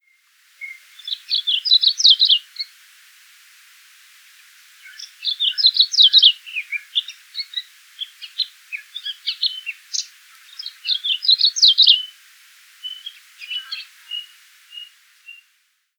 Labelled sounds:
Yellow-bellied Eremomela (Eremomela icteropygialis)
- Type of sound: song
- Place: Delareyville, Ngaka Modiri Molema, North West, South Africa
- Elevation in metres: 1500
- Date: 2019-05-28 09:00